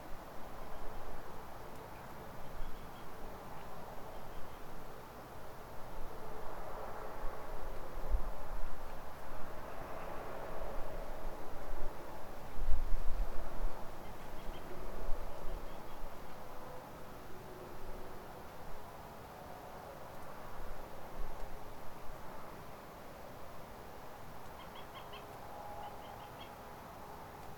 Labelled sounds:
Common Moorhen (Gallinula chloropus)
- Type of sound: nocturnal flight call
- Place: Clevedon, North Somerset, England, United Kingdom
- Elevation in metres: 10
- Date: 2020-06-08 00:28